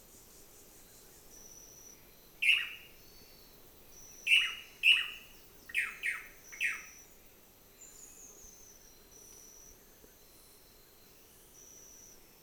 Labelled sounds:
Blue Manakin (Chiroxiphia caudata)
- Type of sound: song
- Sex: male
- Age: adult
- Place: Jequié, Bahia, Brazil
- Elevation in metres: 900
- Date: 2023-02-03 13:45